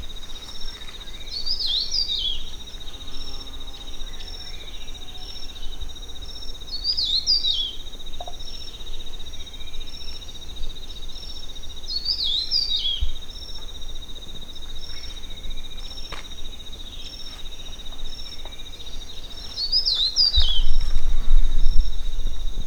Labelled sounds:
Grey-throated Chat (Granatellus sallaei)